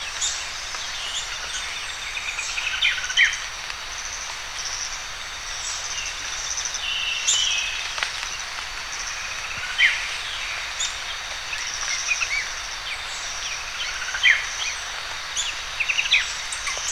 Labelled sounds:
Greyish Mourner (Rhytipterna simplex)
- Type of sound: song
- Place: Boa Nova humid area, Bahia, Brazil
- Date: 2004-02-05 06:00
- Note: ID certainty 100%. (Archiv. tape 307 side B track 9 seq. B)